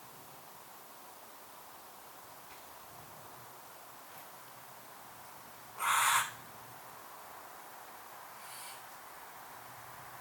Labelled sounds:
Western Barn Owl (Tyto alba)